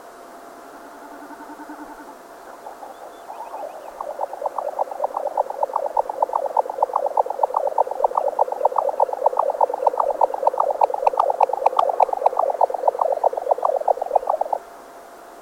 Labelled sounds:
Jack Snipe (Lymnocryptes minimus)
- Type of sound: drumming, flight call
- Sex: male
- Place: Kautokeino, Kautokeino, Finnmark, Norway
- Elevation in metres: 300
- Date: 2015-06-20 02:30
- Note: Overnight recording in the breeding area with Zoom H4n and Panasonic DIY-elements. No parabola, only kitten for reducing wind-disturbance. Edited version in XC492150